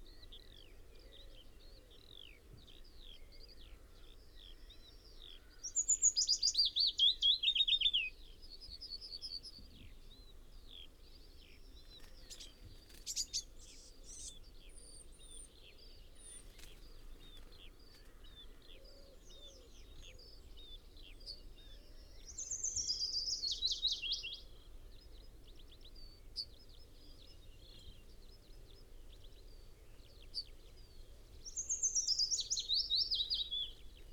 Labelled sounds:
Willow Warbler (Phylloscopus trochilus)
- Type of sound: song